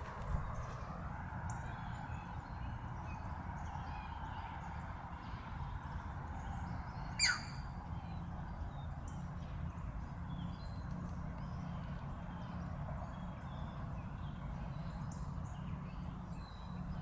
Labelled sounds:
Green Heron (Butorides virescens)
- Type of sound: call